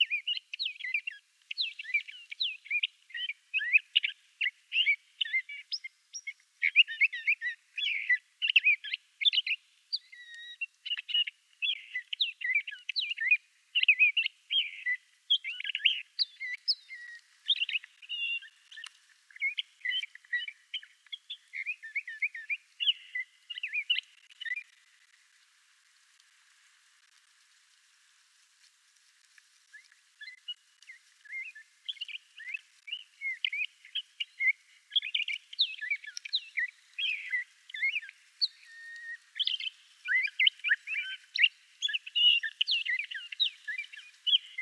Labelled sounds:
LeConte's Thrasher (Toxostoma lecontei)
- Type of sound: song